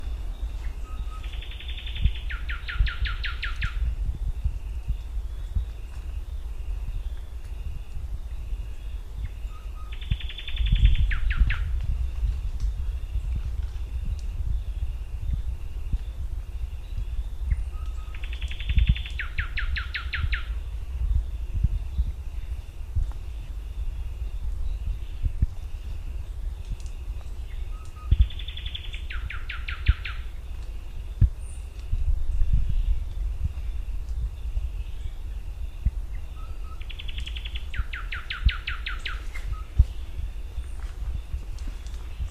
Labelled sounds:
Sepia-brown Wren (Cinnycerthia olivascens)
- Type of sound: song
- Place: ACP Abra Patricia-Alto Nieva, San Martín, Peru
- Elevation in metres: 2600
- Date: 2006-09-23 06:30
- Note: Small group, one singing. Same birds as rec 8640